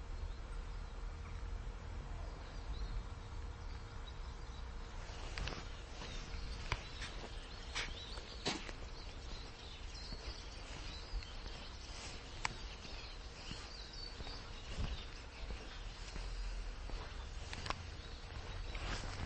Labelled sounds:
Eurasian Siskin (Spinus spinus)